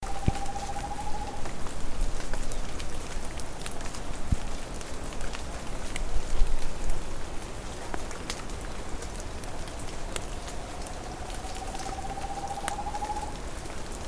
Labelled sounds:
Undulated Antpitta (Grallaria squamigera)
- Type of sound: song
- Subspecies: squamigera
- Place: La Calera, Cundinamarca, Colombia
- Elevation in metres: 3100
- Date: 2018-06-03 06:58